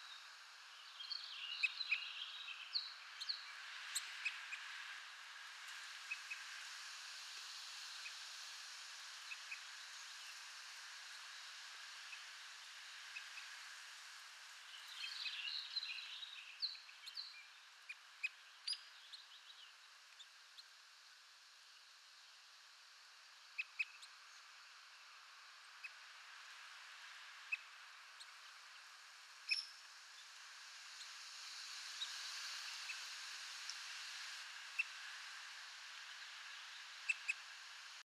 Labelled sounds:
Cassia Crossbill (Loxia sinesciuris)
- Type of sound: call